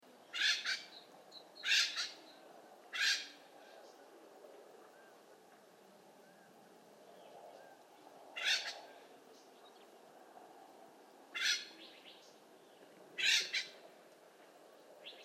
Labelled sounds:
Acorn Woodpecker (Melanerpes formicivorus)
- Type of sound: call
- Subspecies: formicivorus
- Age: adult
- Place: Portal, Arizona, United States
- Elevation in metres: 1400
- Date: 2020-11-04 08:38
- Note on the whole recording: calls (B) of an excited bird, although I could not figure out what the excitement was; better (A) in second half after 0:51; (M. f. aculeata of Phillips et al.)